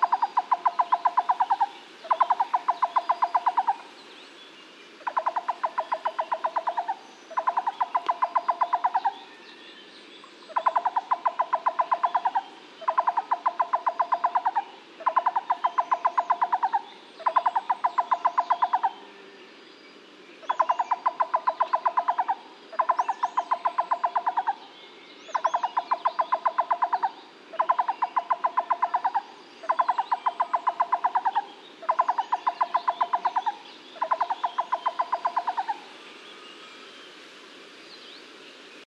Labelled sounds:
Chinese Barbet (Psilopogon faber)
- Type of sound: song